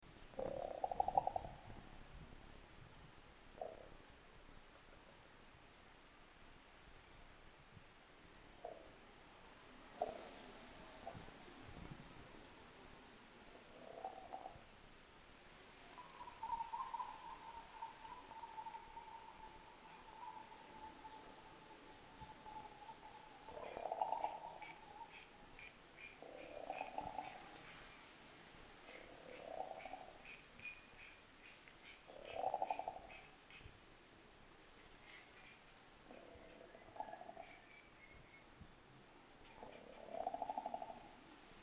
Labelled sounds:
Green Ibis (Mesembrinibis cayennensis)
- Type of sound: call
- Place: Barba Azul Nature Reserve, Beni, Bolivia
- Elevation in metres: 150
- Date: 2021-11-18 07:53